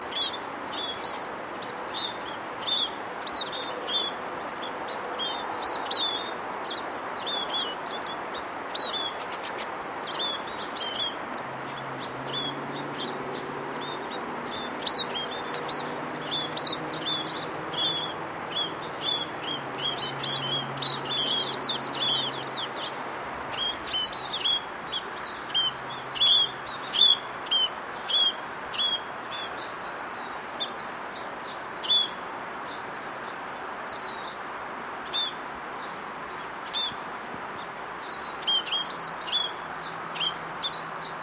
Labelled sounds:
Scaly-breasted Munia (Lonchura punctulata)
- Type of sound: call
- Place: Hahamongna Park, Pasadena, Los Angeles County, California, United States
- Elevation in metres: 320
- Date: 2014-08-03 07:58